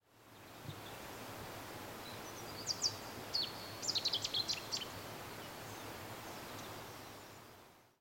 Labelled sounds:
Cetti's Warbler (Cettia cetti)
- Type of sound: song
- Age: adult
- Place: Alvega e Concavada (near Concavada), Abrantes, Santarém, Portugal
- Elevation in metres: 30
- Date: 2021-01-24 17:00